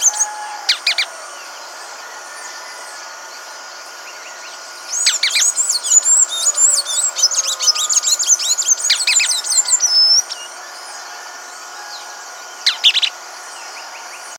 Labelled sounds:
Mouse-colored Tyrannulet (Phaeomyias murina)
- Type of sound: dawn song